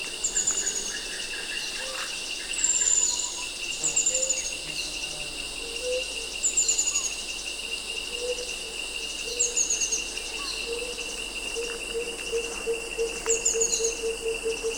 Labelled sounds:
African Piculet (Sasia africana)
- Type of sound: call
- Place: Abrufo forest, Ghana
- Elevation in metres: 190
- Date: 2018-02-07 09:00